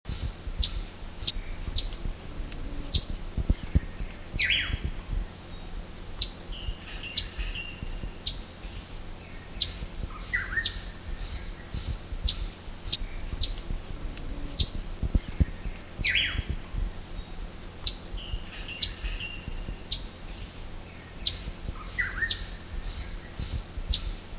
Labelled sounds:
Rosy Thrush-tanager (Rhodinocichla rosea)
- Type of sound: song
- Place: La Bajada, San Blas, Nayarit, Mexico
- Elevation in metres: 200
- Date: 2005-11-25 8:00
- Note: score for whole recording